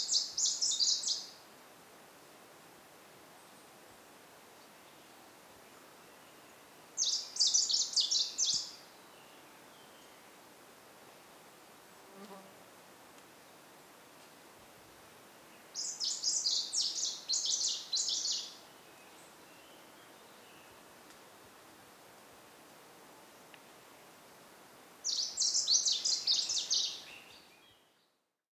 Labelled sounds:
Green Warbler (Phylloscopus nitidus)
- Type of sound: song